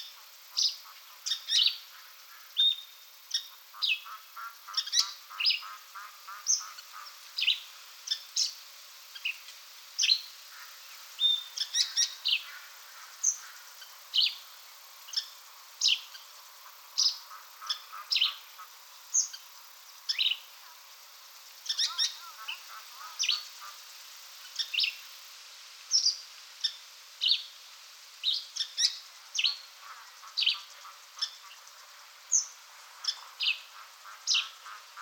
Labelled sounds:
Yellow-green Vireo (Vireo flavoviridis)
- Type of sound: song